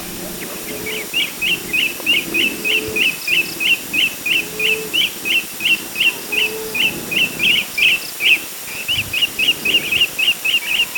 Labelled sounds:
Blue-throated Bee-eater (Merops viridis)
- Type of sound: call